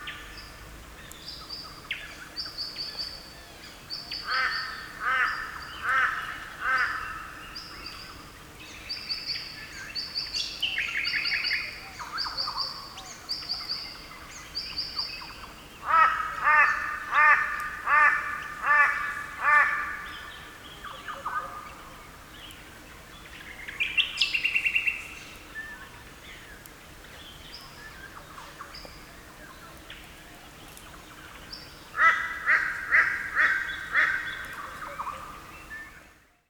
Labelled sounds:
Torresian Crow (Corvus orru)
- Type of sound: call